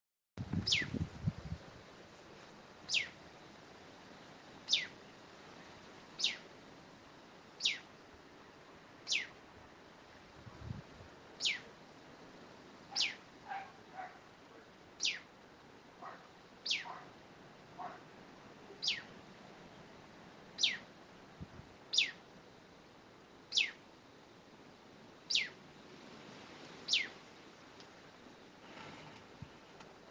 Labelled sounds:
Black-backed Puffback (Dryoscopus cubla)
- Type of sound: call
- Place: Seafield (near Port Alfred), Western District, Eastern Cape, South Africa
- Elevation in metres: 50
- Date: 2016-09-28 11:30